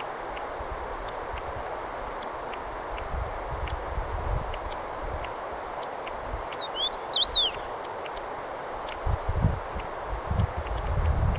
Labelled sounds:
Common Rosefinch (Carpodacus erythrinus)
- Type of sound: song